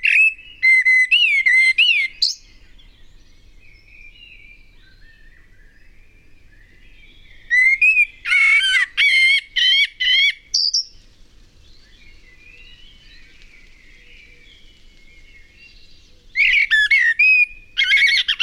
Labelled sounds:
Common Blackbird (Turdus merula)
- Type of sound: song